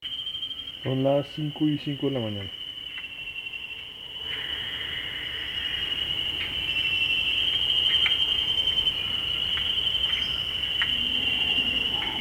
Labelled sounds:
Band-tailed Guan (Penelope argyrotis)
- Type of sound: song
- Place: PNN Sierra Nevada de Santa Marta, Santa Marta, Magdalena, Colombia
- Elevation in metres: 2600
- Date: 2003-05-17